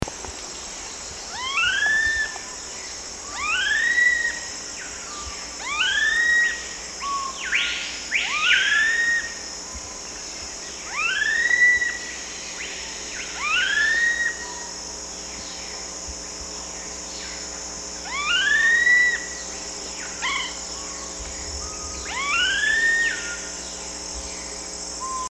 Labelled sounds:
Black-faced Cotinga (Conioptilon mcilhennyi)
- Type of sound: song
- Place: Ramal do Noca, Rio Branco, Acre, Brazil
- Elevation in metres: 200
- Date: 2018-07-06 07:00